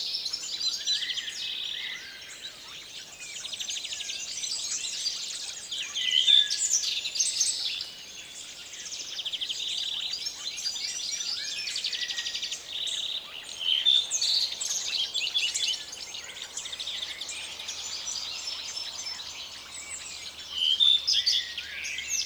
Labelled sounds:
Common Redstart (Phoenicurus phoenicurus)
- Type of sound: song